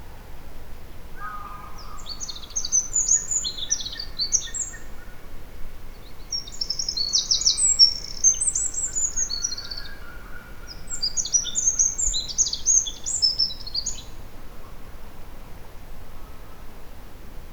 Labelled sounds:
Eurasian Wren (Troglodytes troglodytes)
- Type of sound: alarm call, song
- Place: Saxony (near Rietschen), Dresden, Sachsen, Germany
- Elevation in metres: 150
- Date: 2017-08-01 05:30
- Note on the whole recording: two birds with two types of song